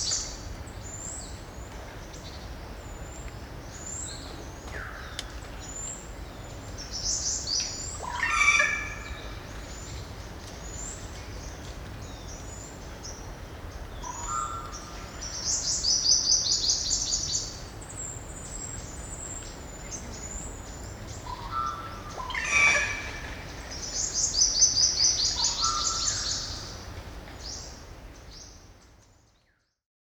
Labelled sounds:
Rufous Treepie (Dendrocitta vagabunda)
- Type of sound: song